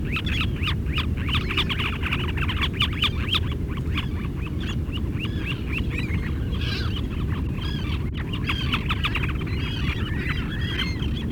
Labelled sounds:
Semipalmated Plover (Charadrius semipalmatus)
- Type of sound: call
- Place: Chatham, Barnstable County, Massachusetts, United States
- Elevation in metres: 0
- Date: 2001-08-16